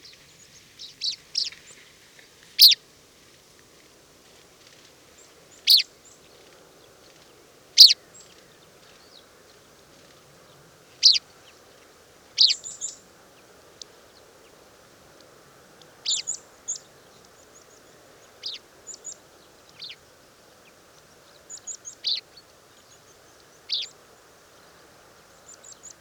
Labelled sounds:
Richard's Pipit (Anthus richardi)
- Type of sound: flight call
- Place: Arrondissement d'Arles (near Saint-Martin-de-Crau), Bouches-du-Rhone, Provence-Alpes-Côte d'Azur, France
- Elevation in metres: 20
- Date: 2022-11-13 09:00